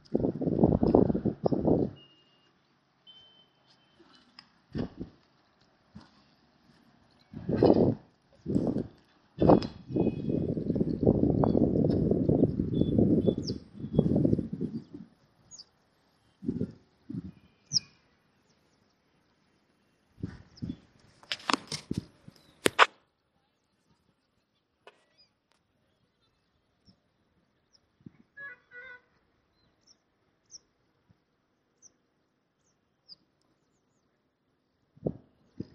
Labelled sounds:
River Tern (Sterna aurantia)
- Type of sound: call